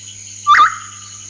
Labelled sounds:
Black-capped Tinamou (Crypturellus atrocapillus)
- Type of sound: call
- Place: Cocha Cashu Biological Station, Manu National Park, Peru
- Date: 2001-09-27
- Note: Recording (but not sound of interest) edited. single loud crisp call (slightly distorted). Habitat: Evergreen lowland forest, Stream side. Ref: CC11B362